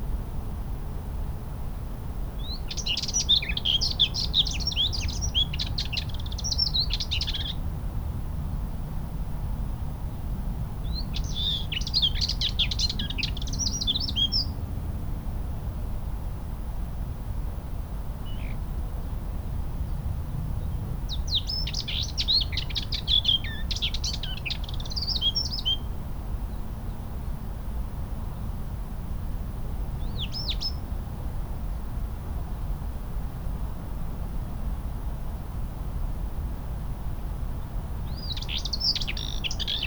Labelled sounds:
Eastern Subalpine Warbler (Curruca cantillans)
- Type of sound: song